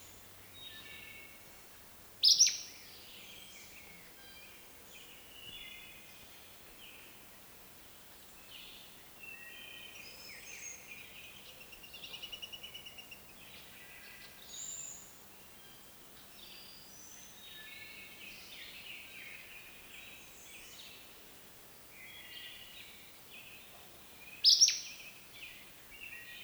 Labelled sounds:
Acadian Flycatcher (Empidonax virescens)
- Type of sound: song
- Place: Chatham-Kent (near Rondeau Park), Chatham-Kent, Ontario, Canada
- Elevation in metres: 180
- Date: 2023-05-22 09:00